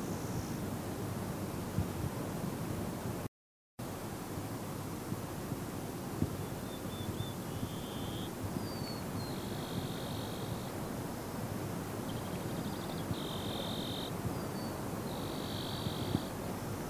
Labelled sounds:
Plain-colored Seedeater (Catamenia inornata)
- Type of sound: song